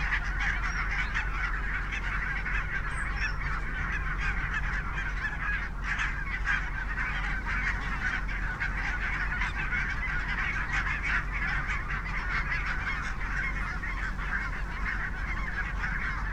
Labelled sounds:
Barnacle Goose (Branta leucopsis)